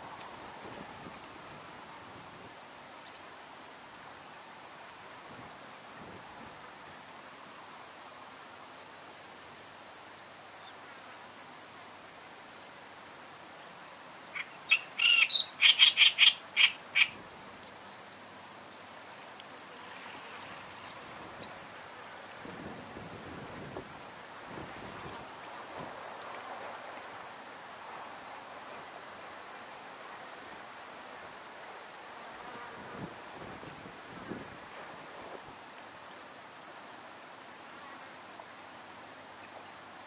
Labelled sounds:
Clamorous Reed Warbler (Acrocephalus stentoreus)
- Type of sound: song